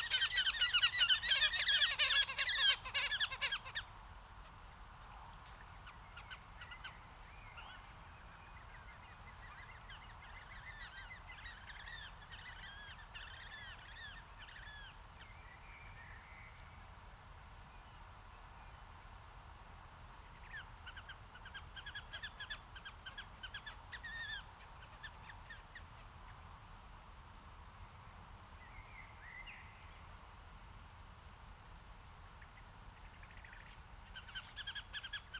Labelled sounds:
Horned Grebe (Podiceps auritus)